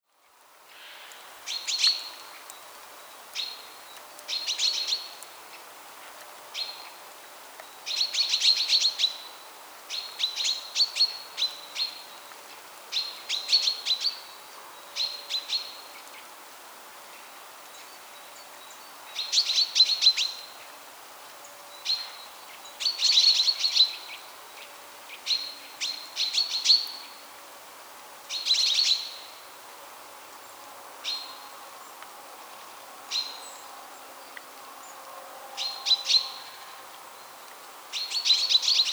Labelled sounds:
Common Chaffinch (Fringilla coelebs)
- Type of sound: alarm call
- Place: Naturpark Stromberg-Heuchelberg, Baden-Württemberg, Germany
- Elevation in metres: 360
- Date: 2015-02-15
- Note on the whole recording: Cause of alarm unknown. Late afternoon in mixed forest. Snow